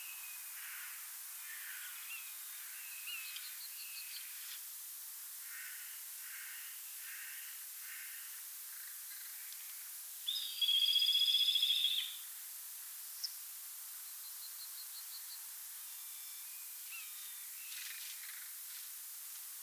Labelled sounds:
Black Kite (Milvus migrans)